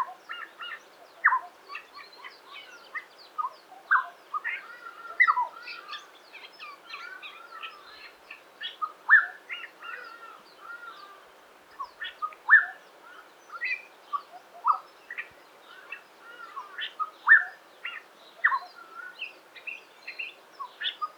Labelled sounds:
Black-headed Oriole (Oriolus larvatus)
- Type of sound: song